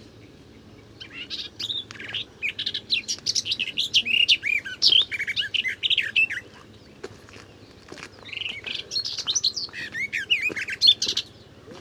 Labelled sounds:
Garden Warbler (Sylvia borin)
- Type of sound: song